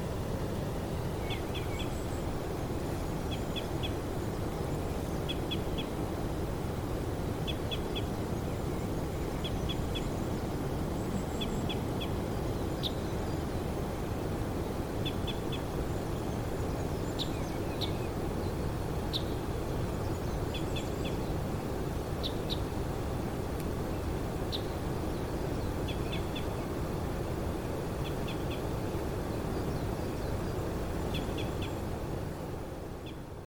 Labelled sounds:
Red Crossbill (Loxia curvirostra)
- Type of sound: call